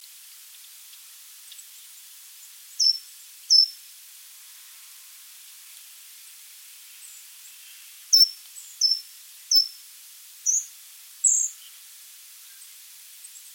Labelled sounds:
Short-toed Treecreeper (Certhia brachydactyla)
- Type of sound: call
- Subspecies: brachydactyla
- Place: Fontenebro, Collado Villalba, Madrid, Spain
- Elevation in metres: 980
- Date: 2009-08-01